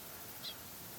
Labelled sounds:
Trumpeter Finch (Bucanetes githagineus)
- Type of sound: flight call, nocturnal flight call
- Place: Province de Boulemane, Fès-Meknès, Morocco
- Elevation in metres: 950
- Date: 2020-06-18 23:55